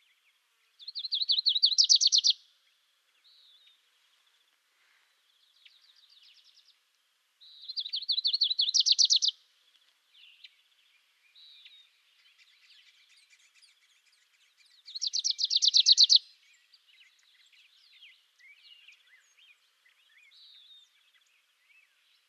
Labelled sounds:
Grace's Warbler (Setophaga graciae)
- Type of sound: song